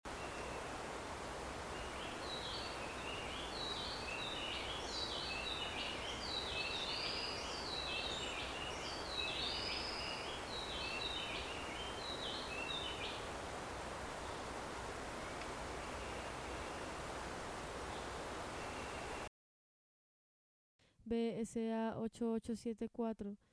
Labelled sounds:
Grey-breasted Wood Wren (Henicorhina leucophrys)
- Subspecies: leucophrys